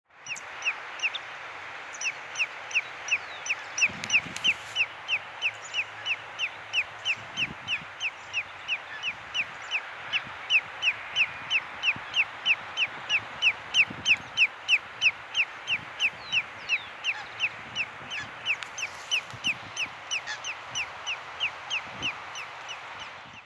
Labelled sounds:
Lesser Yellowlegs (Tringa flavipes)
- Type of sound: alarm call
- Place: Saavedra (near Puerto Saavedra), Cautín, Araucanía, Chile
- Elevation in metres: 10
- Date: 2023-12-08 11:30